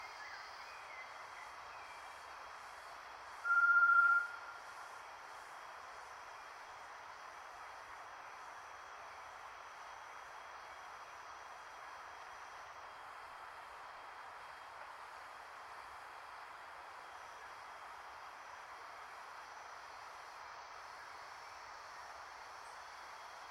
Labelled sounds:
Solitary Tinamou (Tinamus solitarius)
- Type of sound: song
- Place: Maquiné, Rio Grande do Sul, Brazil
- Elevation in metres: 180
- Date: 2017-01-01 19:00